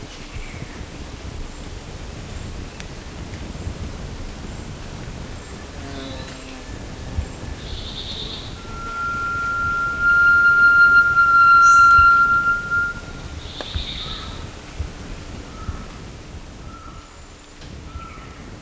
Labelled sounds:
Brazilian Tinamou (Crypturellus strigulosus)
- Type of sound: song